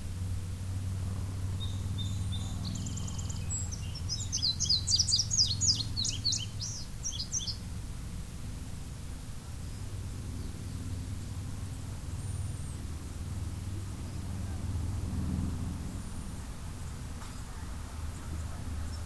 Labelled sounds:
Indigo Bunting (Passerina cyanea)
- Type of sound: song